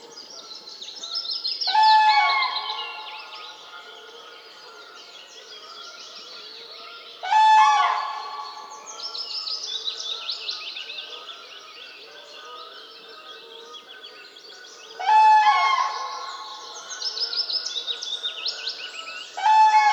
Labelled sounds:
Common Crane (Grus grus)
- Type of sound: call